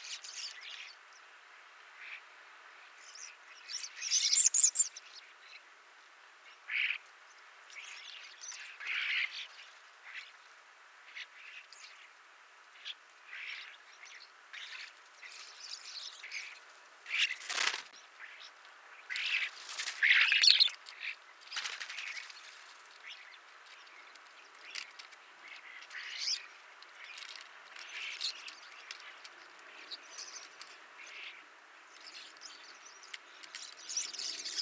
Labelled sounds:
Common Starling (Sturnus vulgaris)